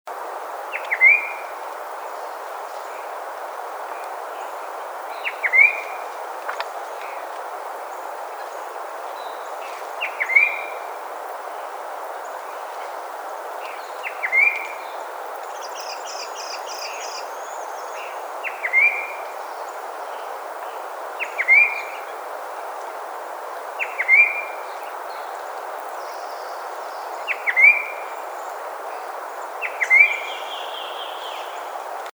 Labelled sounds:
Black-headed Shrike-babbler (Pteruthius rufiventer)
- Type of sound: song
- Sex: male
- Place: Mishmi, above Hunli (3), Arunachal Pradesh, India
- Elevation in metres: 2600
- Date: 2013-04-08 16:05
- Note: Response to playback of its own song (XC157813)